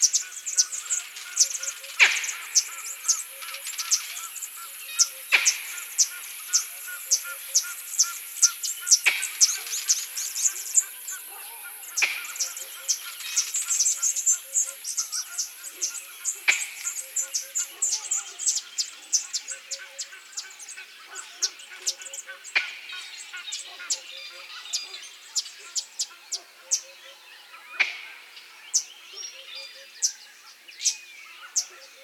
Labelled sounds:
Red-collared Widowbird (Euplectes ardens)